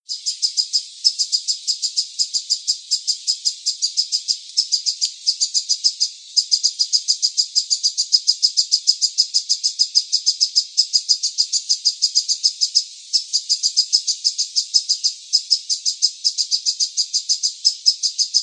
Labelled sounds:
Pemba Sunbird (Cinnyris pembae)
- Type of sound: alarm call
- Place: Maziwa Ngombe_eastern_Pemba_island, Tanzania
- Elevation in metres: 11
- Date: 2022-01-11
- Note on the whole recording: Phone recorded, was sent to me and then cleaned and volume increased